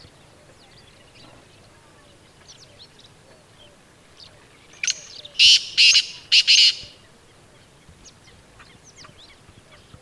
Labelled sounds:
Black Francolin (Francolinus francolinus)
- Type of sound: song
- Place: Lala-Naliya Grassland Reserve, Kutch, Gujarat (approx location), India
- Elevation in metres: 30
- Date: 2012-02-21 08:10
- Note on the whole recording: Close to Kutch Bustard Sanctuary